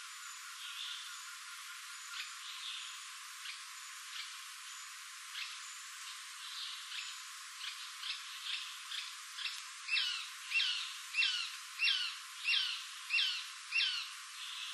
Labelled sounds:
Ochre-bellied Flycatcher (Mionectes oleagineus)
- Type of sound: song